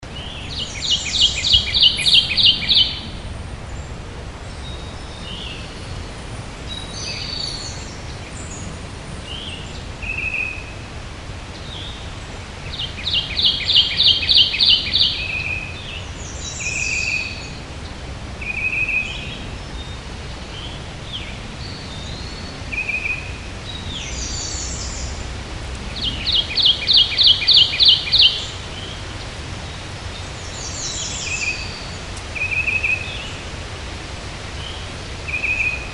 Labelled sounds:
Kentucky Warbler (Geothlypis formosa)
- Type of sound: song
- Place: HIllsdale County, United States
- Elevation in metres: 345
- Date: 2011-06-27 10:03